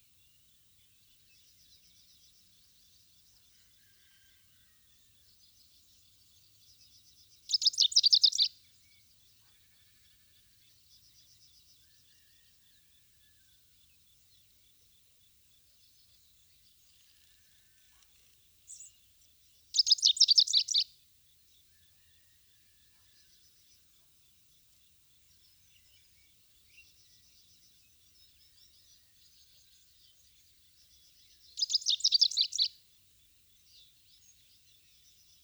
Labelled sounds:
Rufous-crowned Sparrow (Aimophila ruficeps)
- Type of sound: song